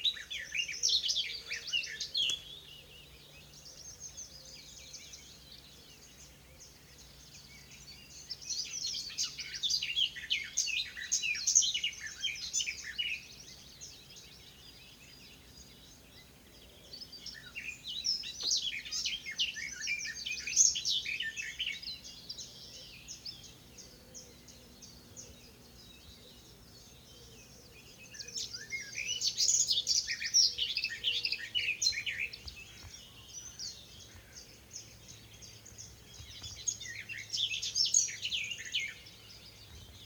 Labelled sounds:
Garden Warbler (Sylvia borin)
- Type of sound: song